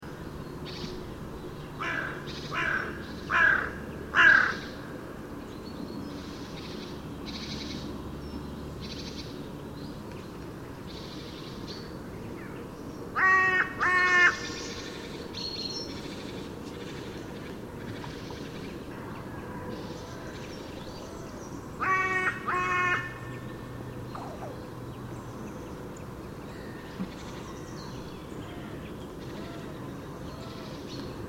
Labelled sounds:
Carrion Crow (Corvus corone)
- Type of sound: call
- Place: Le Montellier, Ain, Auvergne-Rhône-Alpes, France
- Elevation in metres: 300
- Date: 2018-09-29 09:00